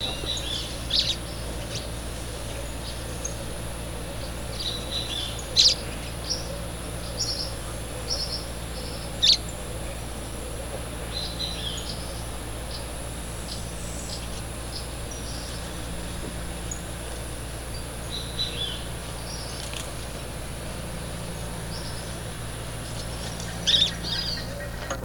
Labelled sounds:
Orange-fronted Yellow Finch (Sicalis columbiana)
- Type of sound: call
- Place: Apure, Hato el Cedral, Venezuela
- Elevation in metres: 80
- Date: 1992-11-02
- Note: Single male